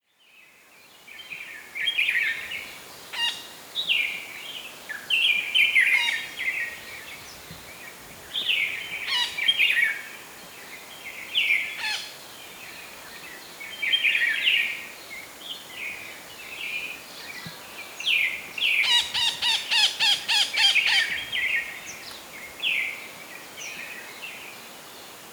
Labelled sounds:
Echo Parakeet (Psittacula eques)
- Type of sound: call, flight call
- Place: Plaines Wilhems, Mauritius
- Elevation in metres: 700
- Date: 2014-11-12 17:00
- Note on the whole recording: Zoom H2n (LoCut, 24/96) Audacity (Highpass filter set at 1000Hz/6dB ; amplification with peak at -6dB)